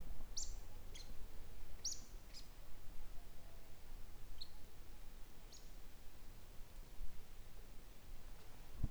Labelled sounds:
Eurasian Woodcock (Scolopax rusticola)
- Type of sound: song
- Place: Mata do Estado, Portugal
- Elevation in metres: 300
- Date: 2024-01-25 19:01